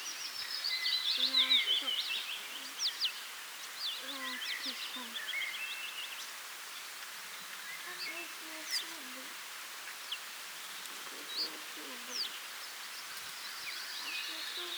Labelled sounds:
Common Reed Bunting (Emberiza schoeniclus)
- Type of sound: song